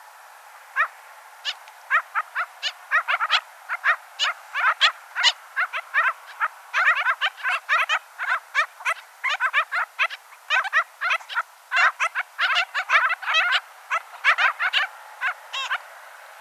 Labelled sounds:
Black Skimmer (Rynchops niger)
- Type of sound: call
- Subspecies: niger
- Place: Egery Island, Aransas, Texas, United States
- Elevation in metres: 0
- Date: 2012-09-01 08:16
- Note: Calls from roosting animals on beach as others came in at sunset. High Pass Filtered below 700 Hz